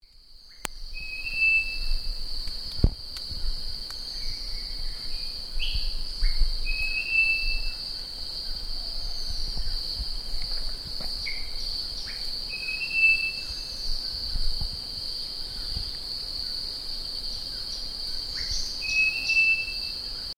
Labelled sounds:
Blackcap Illadopsis (Illadopsis cleaveri)
- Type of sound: call, song
- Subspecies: batesi
- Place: Woteva Forest, Cameroon
- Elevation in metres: 1300
- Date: 2018-02-16 08:00
- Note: Calling from the understorey of submontane forest